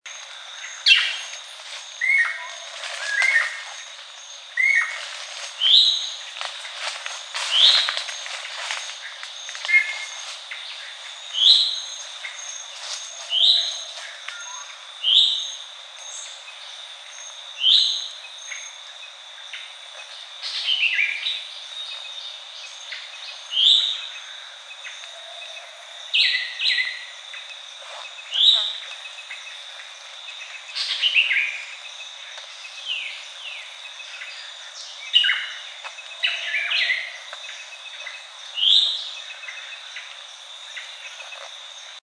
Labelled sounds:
Shining Drongo (Dicrurus atripennis)
- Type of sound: song
- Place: Rhoko Forest (Cercopan), Iko Esai, Cross River., Nigeria
- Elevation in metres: 150
- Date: 2015-04-03 11:45
- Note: Same bird as XC241444